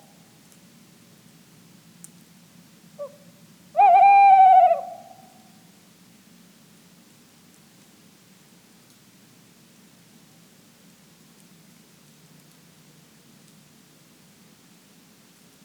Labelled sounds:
Tawny Owl (Strix aluco)
- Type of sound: song